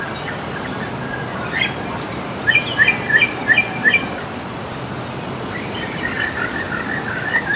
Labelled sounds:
Diademed Amazon (Amazona diadema)
- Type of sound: flight call, song
- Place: Manaus, Amazonas, Brazil
- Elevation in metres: 110
- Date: 2019-07-31 8:11